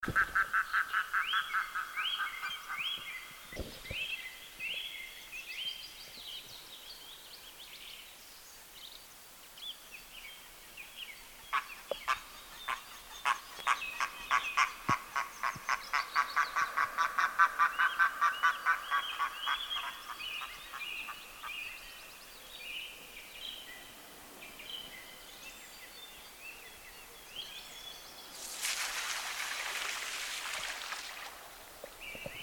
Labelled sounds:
Red-throated Loon (Gavia stellata)
- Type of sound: flight call, we her the bird landing in the water at the end of the recording
- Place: Treöresvägen, Örebro län, Sweden
- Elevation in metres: 280
- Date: 2019-04-30 10:00
- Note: Recorded with my ZOOM H5 Handy recorder. High pass filter applied with Audacity Not the first time in the lake, looks to be a pair going to nest in the lake. Someone told me that the Red-throated loon is not eating from the lake they are nesting in. Last time they took off doing two loops around the lake and disappearing. 10 minutes later I could hear them again. They were coming back and the same thing. Making noise approaching the lake, then quiet and starting the sound again when they come in for landing. First time I chanced on getting pictures and today I had both my camera and recorder ready. I will record the bird as long as it is making noise and then I will change to my camera. End of the recording and we hear the birds land, almost at the same time